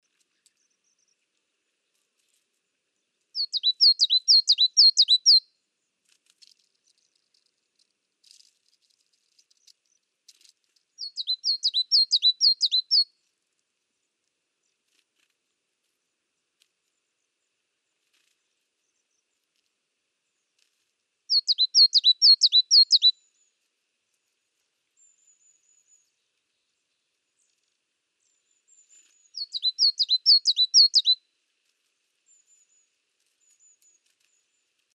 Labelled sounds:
Coal Tit (Periparus ater)
- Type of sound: call, song
- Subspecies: pekinensis
- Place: Lingshan, Mentougou, Beijing Shi, China
- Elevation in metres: 1600
- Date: 2017-11-08 08:30
- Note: Pair of birds present. Part of a longer recording